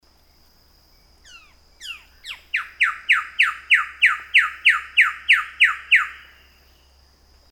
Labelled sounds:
Wilson's Bird-of-paradise (Diphyllodes respublica)
- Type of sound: song
- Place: above Wailebed, Batanta Island, Papua Barat, Indonesia
- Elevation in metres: 330
- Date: 2008-08-28